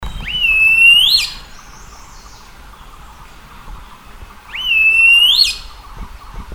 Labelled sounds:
Blue-winged Laughingthrush (Trochalopteron squamatum)
- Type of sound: song
- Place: Gedu, Chukha, Bhutan
- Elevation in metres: 2000
- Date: 2019-11-01 11:00